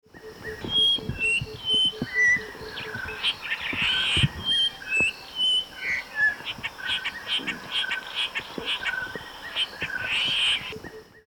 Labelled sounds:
Brown-throated Wattle-eye (Platysteira cyanea)
- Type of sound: call, song
- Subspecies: nyansae
- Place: Maasai Education Centre, Narok County, Kenya
- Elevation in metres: 1900
- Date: 2017-03-24 08:00
- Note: This birds call bears some resemblance to Black-throated Wattle-eye, though they are not known to intergrade